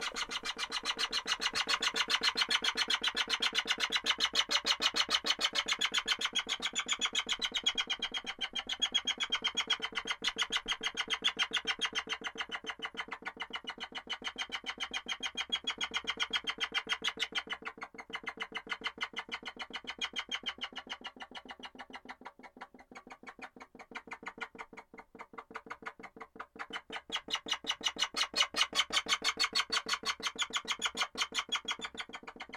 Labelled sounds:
White-chinned Petrel (Procellaria aequinoctialis)
- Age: adult
- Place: Ile Haute, France
- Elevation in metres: 40
- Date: 2020-11-27 11:00
- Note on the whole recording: Réponse à la repasse d'un adulte sur œuf à l'entrée du terrier